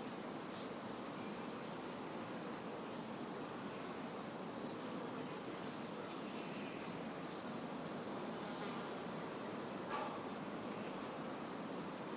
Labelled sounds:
Common Swift (Apus apus)
- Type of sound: call